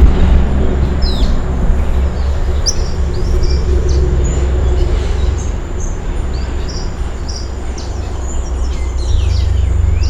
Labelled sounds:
Scaly-breasted Hummingbird (Phaeochroa cuvierii)
- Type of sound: song